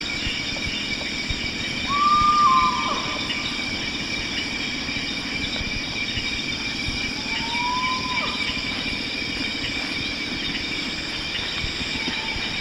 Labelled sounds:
Spot-bellied Eagle-Owl (Bubo nipalensis)
- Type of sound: call
- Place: Headquarters Area, Khao Soi Dao Wildlife Sanctuary, Thailand
- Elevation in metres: 300
- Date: 1984-05-23 20:45